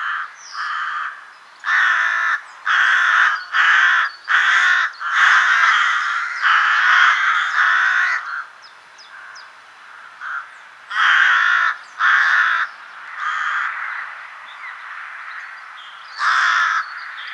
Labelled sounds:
Rook (Corvus frugilegus)